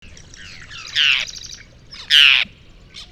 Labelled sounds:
Forster's Tern (Sterna forsteri)
- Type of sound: call
- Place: Horicon Marsh, Dodge Co, Wisconsin, United States
- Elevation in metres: 263
- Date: 2009-06-20 06:00